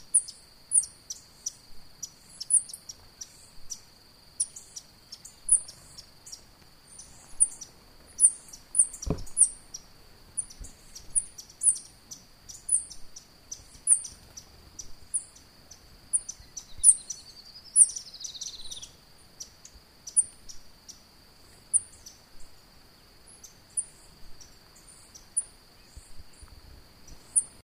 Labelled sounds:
Pale-legged Warbler (Myiothlypis signata)
- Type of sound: song